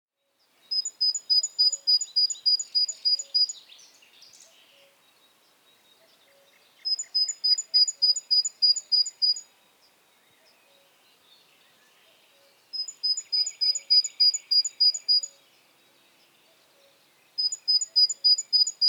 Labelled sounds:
Great Tit (Parus major)
- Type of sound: song
- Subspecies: intermedius
- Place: Darkesh, Maneh Va Samalqan, North Khorasan Province, Iran
- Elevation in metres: 1200
- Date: 2022-04-29 09:15